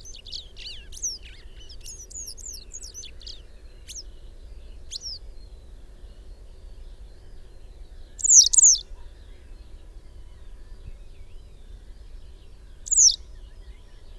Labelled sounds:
Western Yellow Wagtail (Motacilla flava)